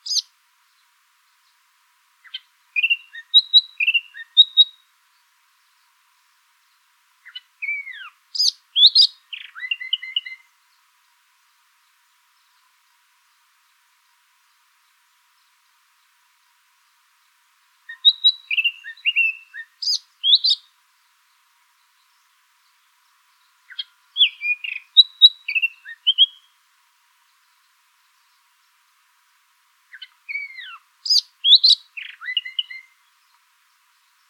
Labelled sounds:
White-throated Robin-Chat (Cossypha humeralis)
- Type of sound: song
- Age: adult
- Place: City of Matlosana, Southern DC, North West, South Africa
- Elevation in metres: 1400
- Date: 2020-07-28 17:00
- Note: Bird recorded singing from top of thorn tree. Wind noise reduced